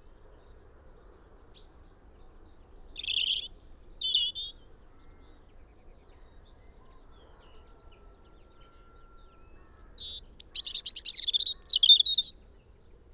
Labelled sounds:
European Robin (Erithacus rubecula)
- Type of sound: song